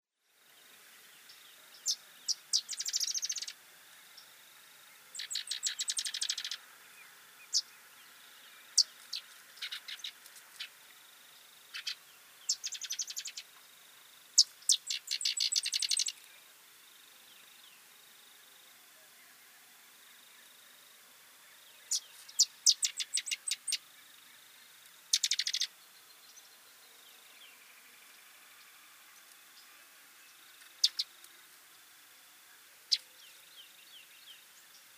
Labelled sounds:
Sedge Wren (Cistothorus stellaris)
- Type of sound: call, song
- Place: Black Point Wildlife Drive, Merritt Island NWR, Florida, United States
- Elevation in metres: 0
- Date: 2012-01-22 07:42